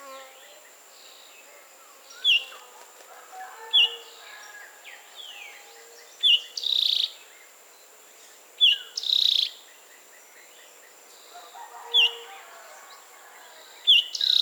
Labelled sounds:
Thick-billed Euphonia (Euphonia laniirostris)
- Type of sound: song